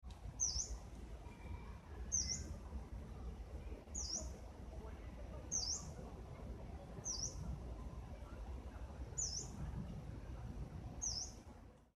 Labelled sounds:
Yellow-browed Warbler (Phylloscopus inornatus)
- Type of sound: call
- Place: 龍潭區, 桃園市, Taiwan
- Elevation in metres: 260
- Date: 2019-02-09 14:00
- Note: 請問鳥名。 體型像是綠繡眼,遠近共兩隻互相呼叫在樹枝上覓食。